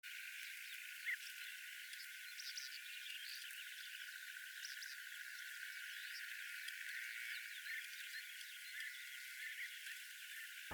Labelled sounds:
Oriental Skylark (Alauda gulgula)
- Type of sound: flight call
- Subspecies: inconspicua
- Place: Jizzakh District, Jizzakh Province, Uzbekistan
- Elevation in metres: 300
- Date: 2014-05-07 06:30